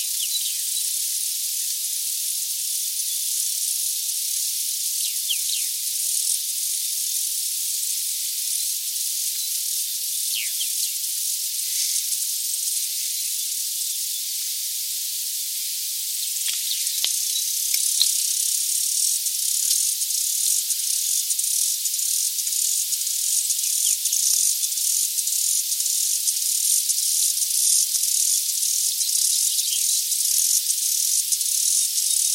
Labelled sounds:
Rudd's Lark (Heteromirafra ruddi)
- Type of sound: call